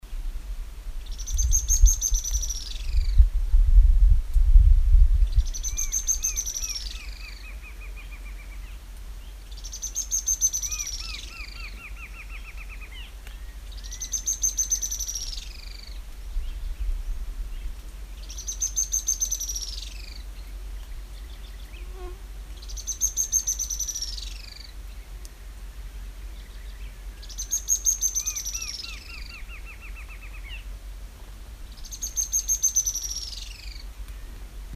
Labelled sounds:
Grey-headed Spinetail (Cranioleuca semicinerea)
- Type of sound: song
- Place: Saloá, Pernambuco, Brazil
- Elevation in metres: 1000
- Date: 2022-06-02 07:53
- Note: The recording was amplified in 14dB and then compressed from a native .wav format. Two birds (probably a pair) were seen in a mosaic of vegetation of transition between two domains: Atlantic Forest and Caatinga. Only one bird reacted to playback